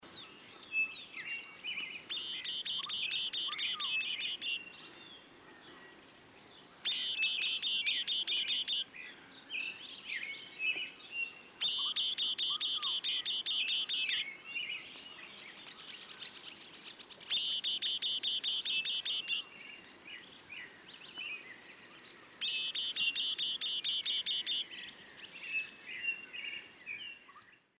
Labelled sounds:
White-throated Hummingbird (Leucochloris albicollis)
- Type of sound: song
- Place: Intervales State Park. Bocanha and Lageado, Brazil
- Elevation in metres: 800
- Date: 2003-10-08 17:13
- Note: Scrubby secondary growth. Bird perched in bare tree c.10 m above the ground